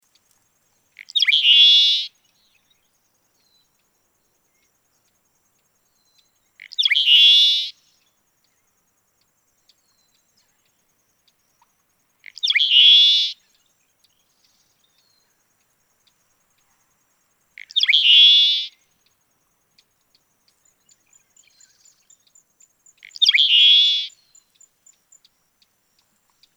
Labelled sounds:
Seaside Sparrow (Ammospiza maritima)
- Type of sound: song
- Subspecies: peninsulae
- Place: Werner-Boyce Salt Springs State Park, Pasco Co., Florida, United States
- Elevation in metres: 1
- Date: 2012-05-22 19:10
- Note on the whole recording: natural vocalization; song from a bird perched out of sight (but seen later) in a salt marsh